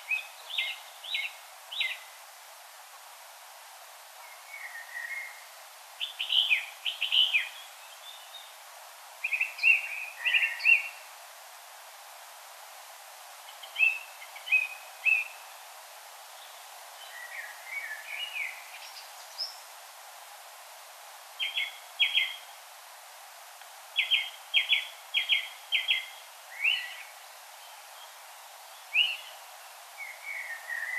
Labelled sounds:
Song Thrush (Turdus philomelos)
- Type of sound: song